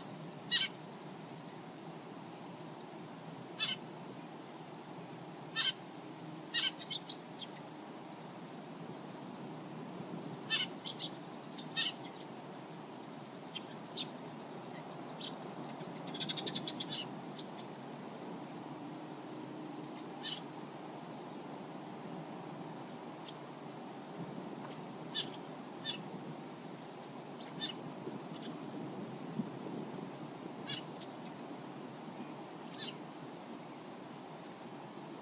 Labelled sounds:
Eurasian Tree Sparrow (Passer montanus)